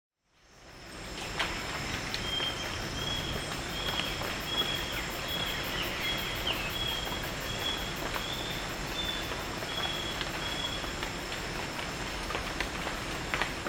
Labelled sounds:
Moluccan Goshawk (Accipiter henicogrammus)
- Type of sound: song
- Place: Weda, Central Halmahera, North Maluku, Indonesia
- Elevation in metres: 80
- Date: 2019-09-01 10:00